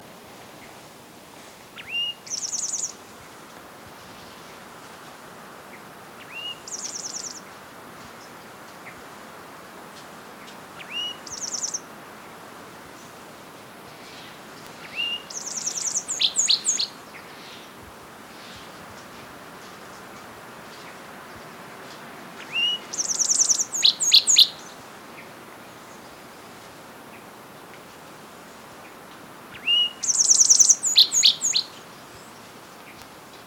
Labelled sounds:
Collared Towhee (Pipilo ocai)
- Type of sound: song
- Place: Cerro San Felipe (La Cumbre), Oaxaca, Mexico
- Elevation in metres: 2600
- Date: 2001-03-21 08:30
- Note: ID certainty 100%. (Archiv. tape 125 side A track 41 seq. A)